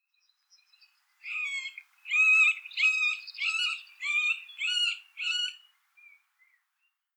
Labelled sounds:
Middle Spotted Woodpecker (Dendrocoptes medius)
- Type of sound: song
- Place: Neuve-Église, Bas-Rhin, Alsace, France
- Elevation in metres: 340
- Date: 2016-05-05 18:12